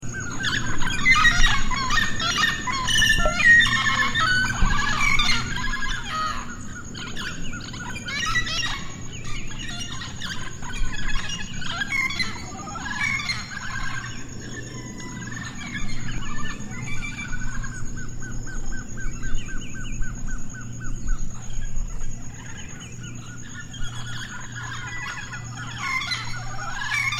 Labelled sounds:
Southern Mealy Amazon (Amazona farinosa)
- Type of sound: call
- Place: Pipeline Road, Colon, Panama
- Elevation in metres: 100
- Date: 2012-02-02 8:00
- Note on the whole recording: perched birds